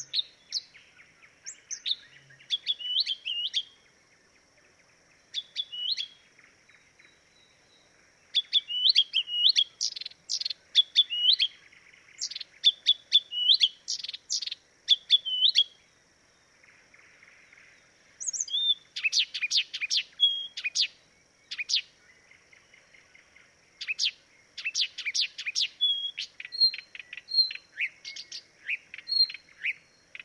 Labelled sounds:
Blyth's Reed Warbler (Acrocephalus dumetorum)
- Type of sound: song